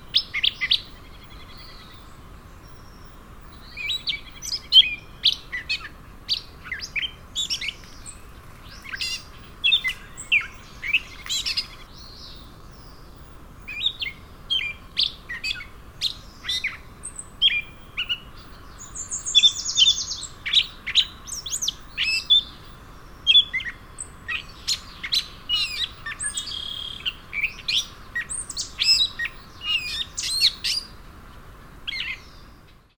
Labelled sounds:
Grey Catbird (Dumetella carolinensis)
- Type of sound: song